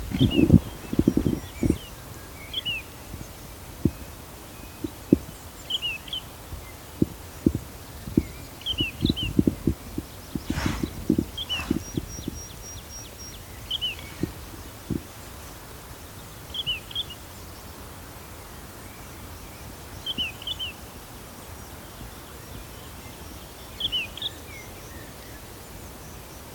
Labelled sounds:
Woodlark (Lullula arborea)
- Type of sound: alarm call
- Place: Gothenburg, Mölndal Municipality, Västra Götalands län, Sweden
- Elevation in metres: 90
- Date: 2021-06-22 05:30